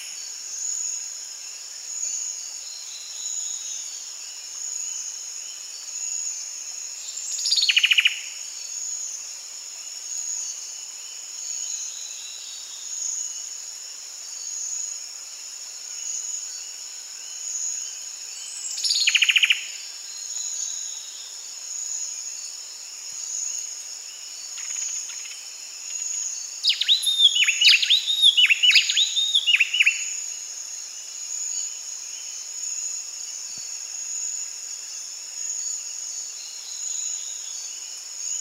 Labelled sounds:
Bay Wren (Cantorchilus nigricapillus)